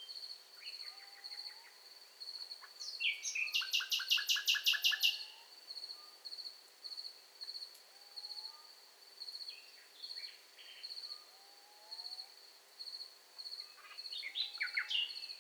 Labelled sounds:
Common Nightingale (Luscinia megarhynchos)